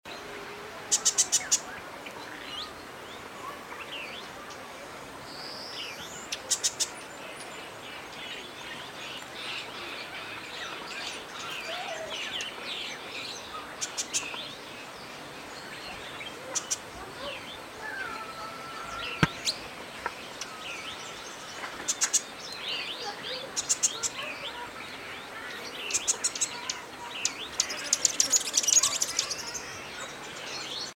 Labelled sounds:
Red-chested Sunbird (Cinnyris erythrocercus)
- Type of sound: call, song
- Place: Dunga, Kisumu, Kenya
- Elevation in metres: 1150
- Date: 2017-12-02 15:15